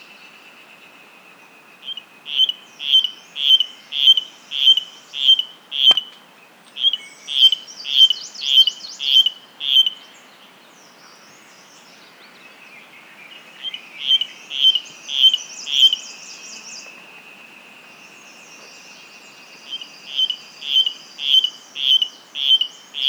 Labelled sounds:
Sichuan Bush Warbler (Locustella chengi)
- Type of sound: song